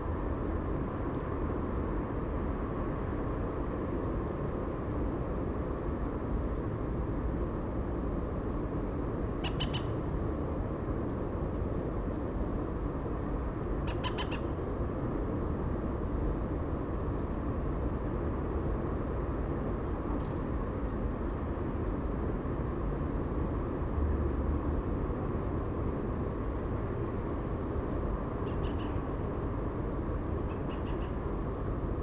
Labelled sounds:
Common Moorhen (Gallinula chloropus)
- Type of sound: nocturnal flight call